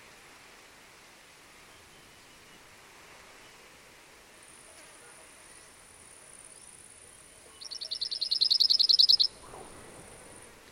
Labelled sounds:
Cirl Bunting (Emberiza cirlus)
- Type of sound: song